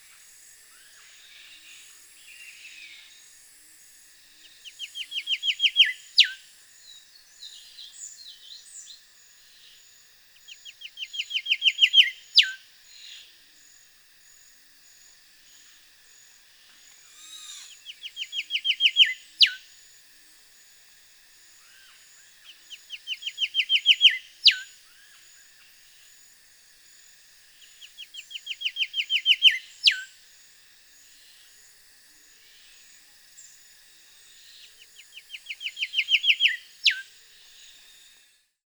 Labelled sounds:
Drab Whistler (Pachycephala griseonota)
- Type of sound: song